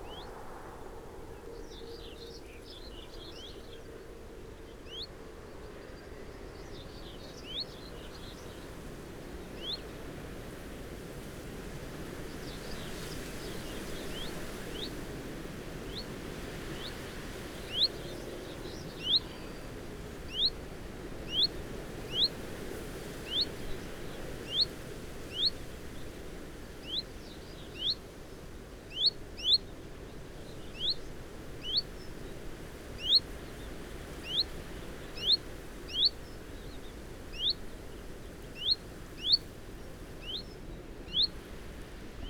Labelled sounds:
Willow Warbler (Phylloscopus trochilus)